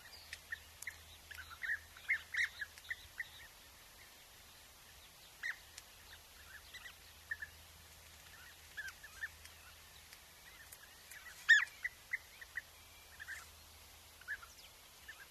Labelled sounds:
European Bee-eater (Merops apiaster)